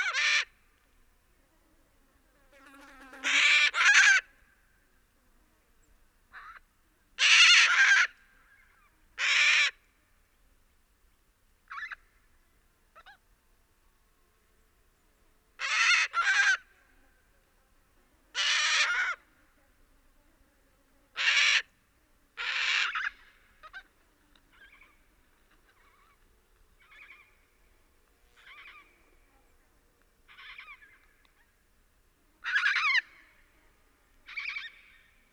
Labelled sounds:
Major Mitchell's Cockatoo (Lophochroa leadbeateri)
- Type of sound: call